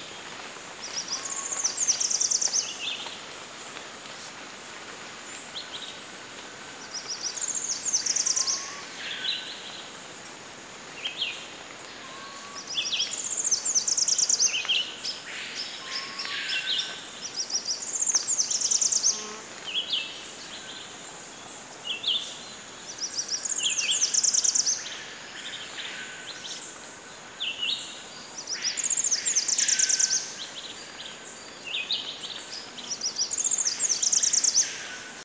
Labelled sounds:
Tropical Parula (Setophaga pitiayumi)